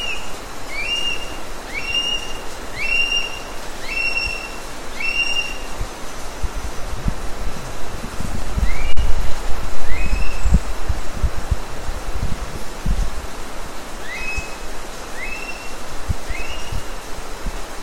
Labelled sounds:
Black Eagle (Ictinaetus malaiensis)
- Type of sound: call